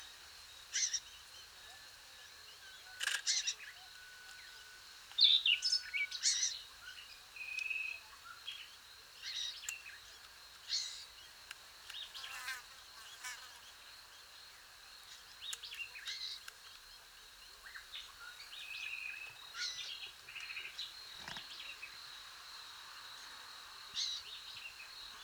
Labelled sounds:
Slaty Vireo (Vireo brevipennis)
- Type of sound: begging call, song
- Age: nestling
- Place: Monte Alban, Oaxaca, Mexico
- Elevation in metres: 1900
- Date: 2022-07-15 10:54